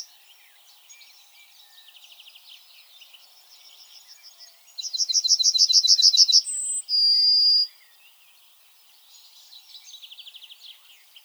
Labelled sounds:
Yellowhammer (Emberiza citrinella)
- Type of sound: song